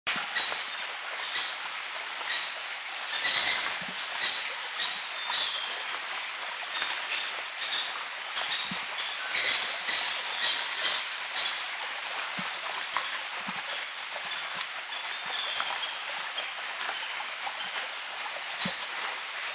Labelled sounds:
Maroon Woodpecker (Blythipicus rubiginosus)
- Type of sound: call, song
- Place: Trail to Krung Ching Waterfall, Khao Luang National Park, Thailand
- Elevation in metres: 300
- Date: 2009-12-28 07:30